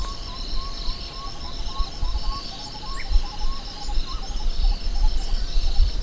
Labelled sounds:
Black-collared Barbet (Lybius torquatus)
- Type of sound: song
- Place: Kolwezi, Katanga, Congo (Democratic Republic)
- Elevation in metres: 1300
- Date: 2017-12-02 08:00